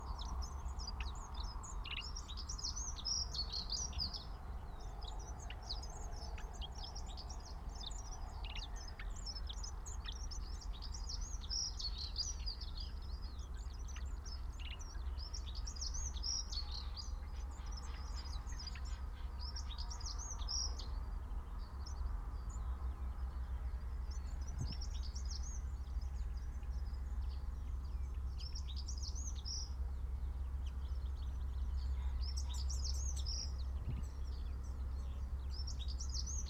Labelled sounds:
Dunnock (Prunella modularis)
- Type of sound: song, subsong
- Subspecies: occidentalis
- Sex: male
- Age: adult
- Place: Ryedale District, (near Helperthorpe), North Yorkshire, England, United Kingdom
- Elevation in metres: 90
- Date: 2021-05-21 07:54
- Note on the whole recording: Dunnock song ... pre-amped mini jack mics in SASS to Zoom H5 ... unattended extended recording ... time edited ... background noise